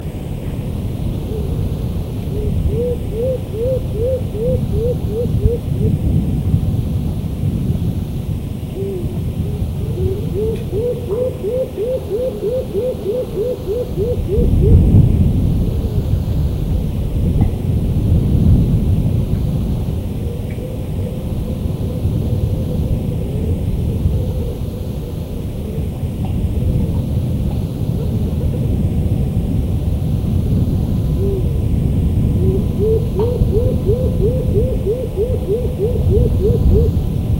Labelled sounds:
Orange-fronted Fruit Dove (Ptilinopus aurantiifrons)
- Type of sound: song
- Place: Waropen Atas, Papua, Indonesia
- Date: 2007-05-14 16:20